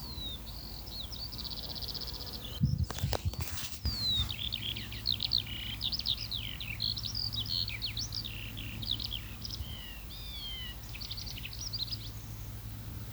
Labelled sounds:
Eurasian Skylark (Alauda arvensis)
- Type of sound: song
- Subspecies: arvensis
- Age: adult
- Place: Scarborough District (near Staintondale), North Yorkshire, England, United Kingdom
- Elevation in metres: 140
- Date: 2023-06-16 16:08